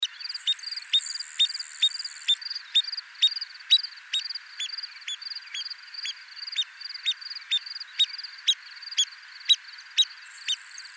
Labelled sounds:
Spotted Sandpiper (Actitis macularius)
- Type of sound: alarm call
- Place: Skippack (near Schwenksville), Montgomery, Pennsylvania, United States
- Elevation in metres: 80
- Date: 2013-06-22 07:00